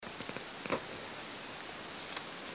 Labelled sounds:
Long-tailed Hermit (Phaethornis superciliosus)
- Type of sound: call
- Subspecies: superciliosus
- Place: Almeirim/Pará, Brazil
- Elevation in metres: 80
- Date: 2011-07-23 17:00